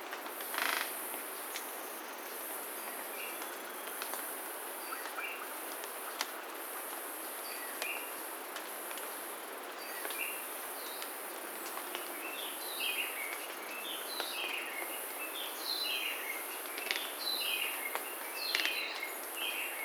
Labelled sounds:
Black-billed Mountain Toucan (Andigena nigrirostris)
- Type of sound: call